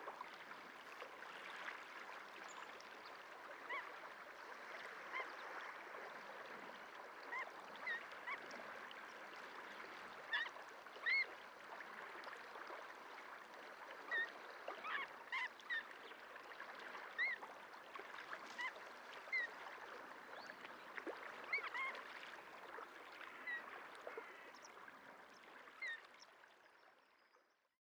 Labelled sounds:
Bar-tailed Godwit (Limosa lapponica)
- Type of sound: call